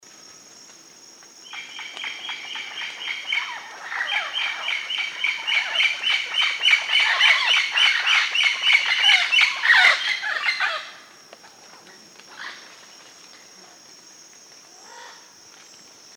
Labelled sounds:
Orange-winged Amazon (Amazona amazonica)
- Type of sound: call, calls in flight
- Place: Rio São Tomé, Parque Nacional do Juruena, Apiacás, Mato Grosso, Brazil
- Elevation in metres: 110
- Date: 2008-03-06 7:46